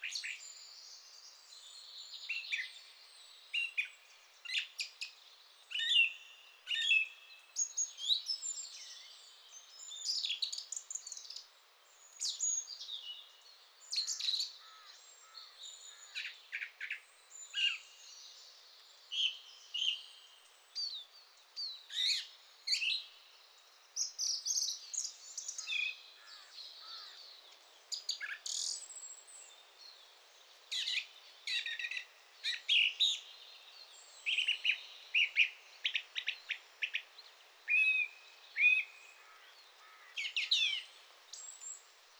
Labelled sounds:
Song Thrush (Turdus philomelos)
- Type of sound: song